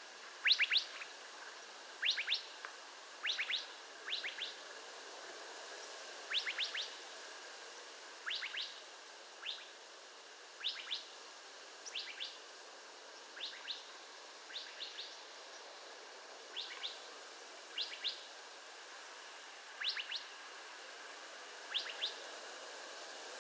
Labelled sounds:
Curve-billed Thrasher (Toxostoma curvirostre)